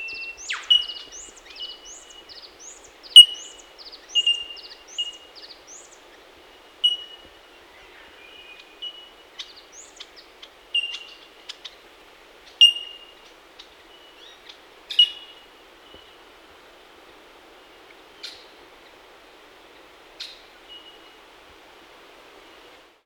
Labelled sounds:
Bell Miner (Manorina melanophrys)
- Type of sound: call